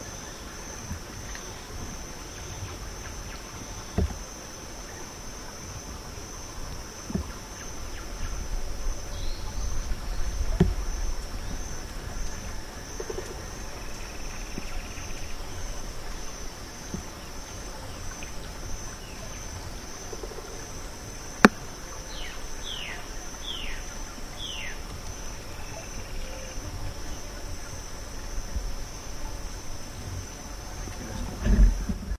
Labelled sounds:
Amazonian Streaked Antwren (Myrmotherula multostriata)
- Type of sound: song